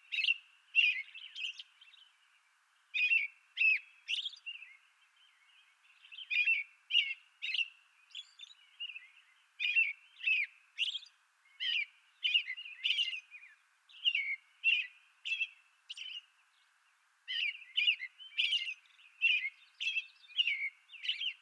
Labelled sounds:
American Robin (Turdus migratorius)
- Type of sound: dawn song